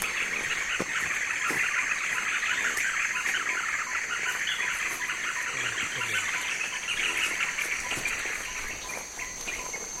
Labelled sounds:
White-headed Wood Hoopoe (Phoeniculus bollei)
- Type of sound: song
- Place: Mubwindi trail, Ruhija, Bwindi Impenetrable Forest, Uganda
- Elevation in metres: 2200
- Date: 2013-02-16 10:00